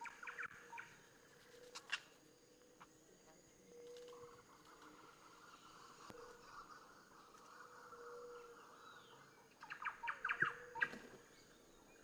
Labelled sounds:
Crested Oropendola (Psarocolius decumanus)